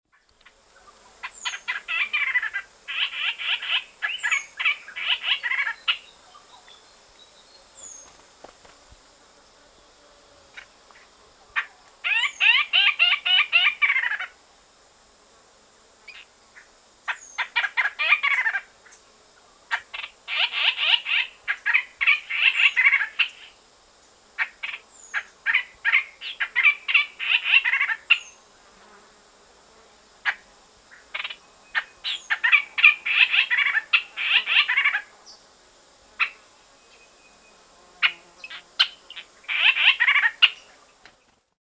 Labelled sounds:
Grey-olive Greenbul (Phyllastrephus cerviniventris)
- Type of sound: song
- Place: Mutinondo Wilderness area, Northern Province, Zambia
- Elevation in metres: 1500
- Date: 2020-10-26